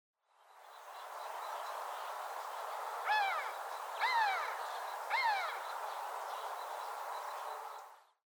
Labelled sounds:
Cooper's Hawk (Accipiter cooperii)
- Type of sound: call
- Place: Tijuana River Valley, Sunset Park, San Diego, California, United States
- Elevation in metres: 10
- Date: 2012-10-22 08:49